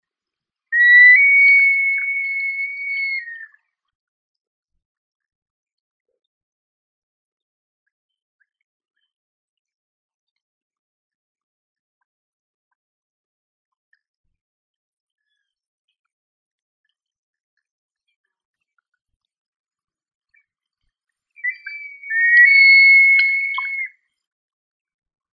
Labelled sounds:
Great Black Hawk (Buteogallus urubitinga)
- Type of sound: song
- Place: Mata da Ozara, São Sebastião do Tocantins, Tocantins, Brazil
- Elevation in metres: 110
- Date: 2014-06-22 8:00